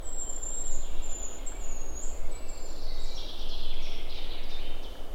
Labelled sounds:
Hazel Grouse (Tetrastes bonasia)
- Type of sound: song
- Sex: male
- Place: Gmina Dubeninki (near Boczki), Gołdap County, Warmian-Masurian Voivodeship, Poland
- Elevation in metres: 200
- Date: 2018-04-15 09:00